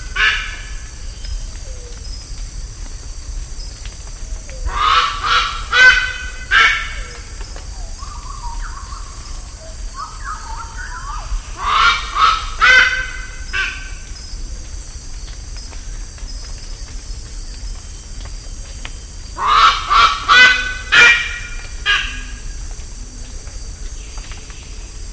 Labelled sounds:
Black-billed Brushturkey (Talegalla fuscirostris)
- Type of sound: song